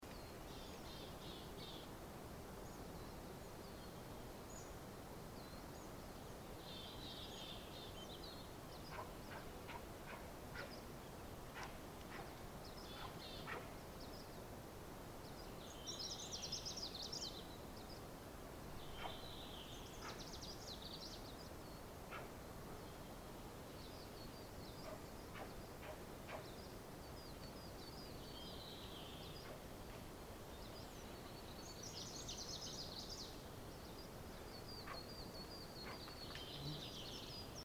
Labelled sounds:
Greenish Warbler (Phylloscopus trochiloides)
- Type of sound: song
- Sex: male
- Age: adult
- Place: Tashtypskiy Rayon, Respúblika Khakásiya, Russian Federation
- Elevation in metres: 850
- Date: 2019-06-01 19:00